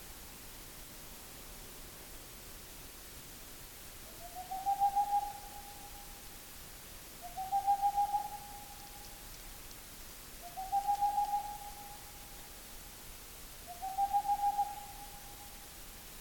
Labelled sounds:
Boreal Owl (Aegolius funereus)
- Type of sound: song